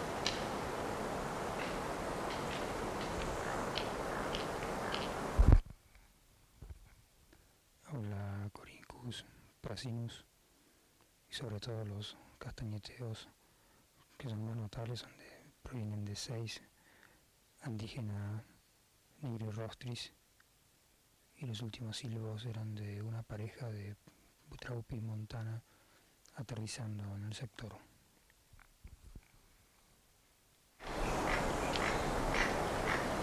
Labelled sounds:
Black-billed Mountain Toucan (Andigena nigrirostris)
- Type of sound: non vocal